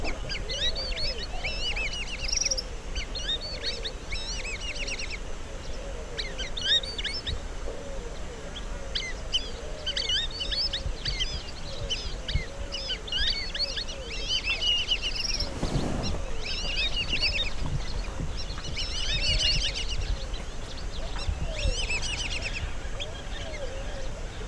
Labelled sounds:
Black-bellied Whistling Duck (Dendrocygna autumnalis)
- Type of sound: flight call
- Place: Manaus, Amazonas, Brazil
- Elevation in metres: 10
- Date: 2016-10-19 07:30